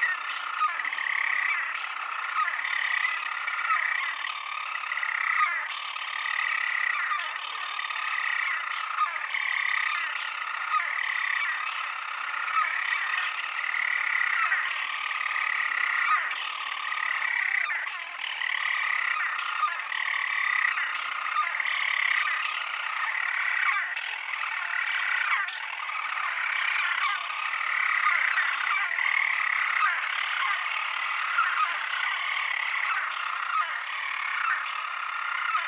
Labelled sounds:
European Storm Petrel (Hydrobates pelagicus)
- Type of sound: song